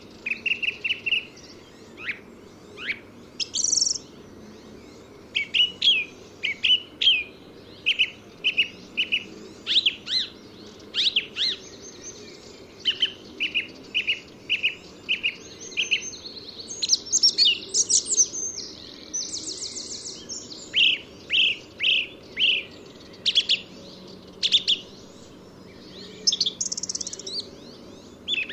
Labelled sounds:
Song Thrush (Turdus philomelos)
- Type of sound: song